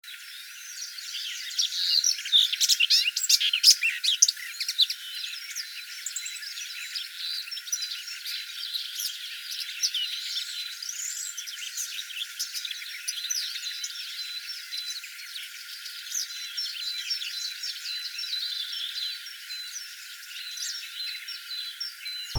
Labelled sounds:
Common Whitethroat (Curruca communis)
- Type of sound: subsong
- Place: Cheboksary, gorod Cheboksary, Республика Чувашская - Чувашия, Russian Federation
- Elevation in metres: 190
- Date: 2014-05-22 11:00